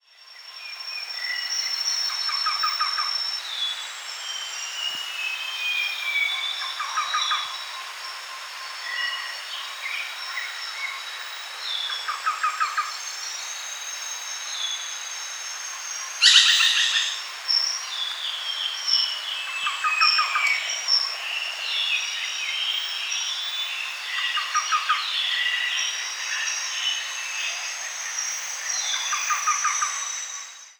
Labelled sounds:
Orange-breasted Trogon (Harpactes oreskios)
- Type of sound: song
- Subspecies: uniformis
- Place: Ulu Muda, Malaysia
- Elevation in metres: 120
- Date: 2017-08-29 08:00